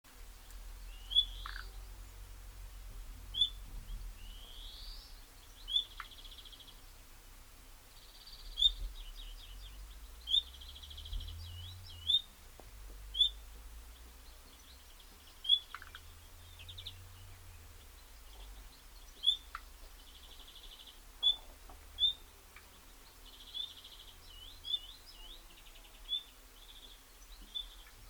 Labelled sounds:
Common Nightingale (Luscinia megarhynchos)
- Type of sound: call
- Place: adamuz, córdoba, andalucía, Spain
- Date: 2017-03-28
- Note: Seguramente un migrante en paso. Grabado en bosque mediterráneo con matorral. Los audios de este día están recogidos desde dentro de un hide, por eso tienen un volumen tan bajo